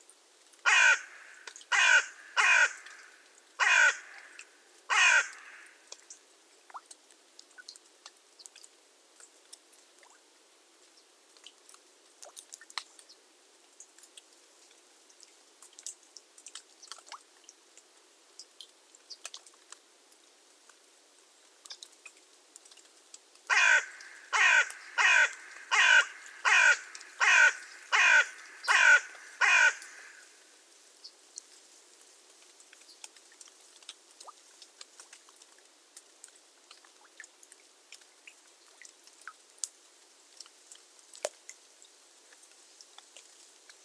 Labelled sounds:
Hooded Crow (Corvus cornix)
- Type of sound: call